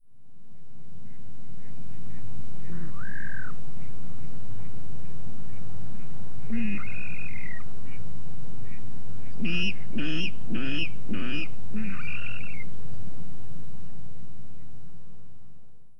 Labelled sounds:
Water Rail (Rallus aquaticus)
- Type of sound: sharming
- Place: Tacumshane, Wexford, County Wexford, Ireland
- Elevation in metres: 0
- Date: 2022-03-26 20:00